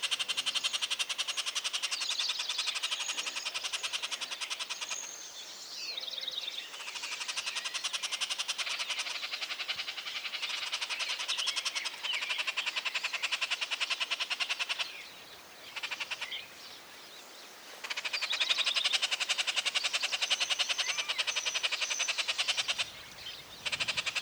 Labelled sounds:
Bullock's Oriole (Icterus bullockii)
- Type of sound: rattle